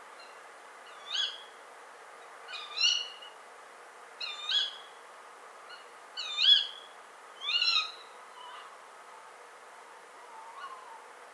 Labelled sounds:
Tawny Owl (Strix aluco)